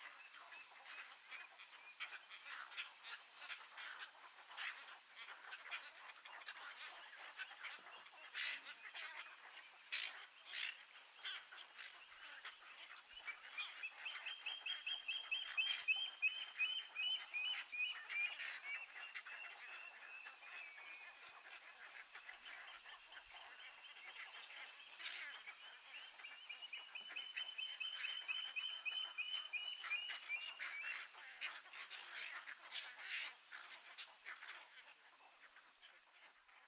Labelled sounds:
Senegal Thick-knee (Burhinus senegalensis)
- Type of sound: call